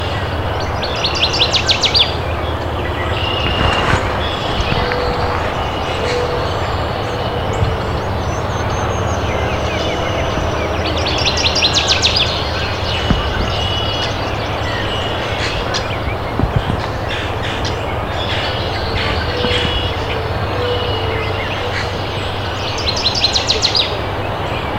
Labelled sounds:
Northern Waterthrush (Parkesia noveboracensis)
- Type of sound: song
- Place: Ohio, Crane Creek SP, United States
- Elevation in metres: 175
- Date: 2007-04-26